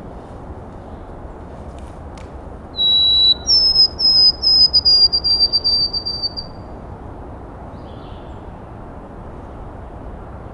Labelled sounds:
White-throated Sparrow (Zonotrichia albicollis)
- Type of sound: song